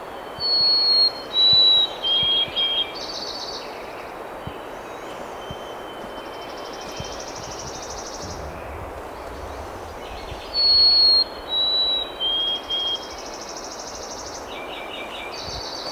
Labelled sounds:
White-throated Sparrow (Zonotrichia albicollis)
- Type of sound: song